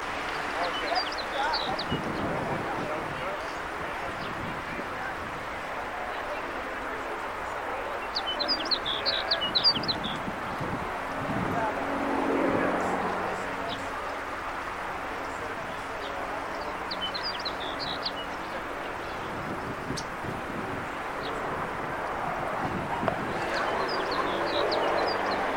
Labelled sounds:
Bell's Sparrow (Artemisiospiza belli)
- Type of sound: song
- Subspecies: canescens
- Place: Apollo Park, Lancaster, Los Angeles County, California, United States
- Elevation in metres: 700
- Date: 2013-05-04 13:38
- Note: Sage sparrow seen and heard singing on the north side of Apollo Park on a very windy day. This bird was recorded only about 30 km north of the southern edge of the range of this subspecies (sage sparrows that breed farther south in this area are from the belli subspecies). Photographed. The bird was in native, western Mojave Desert vegetation about 1.5 meters above the ground only a few tens of meters from non-native Aleppo Pines in Apollo Park. It was singing from the top of a bush. Modifications to the file: cropped at the beginning and end and amplified by a factor of two